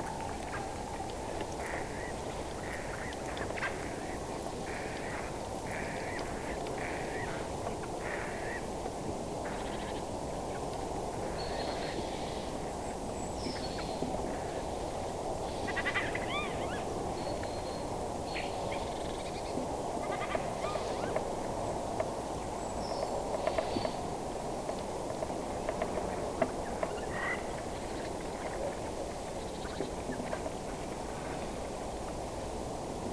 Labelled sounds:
Eurasian Jay (Garrulus glandarius)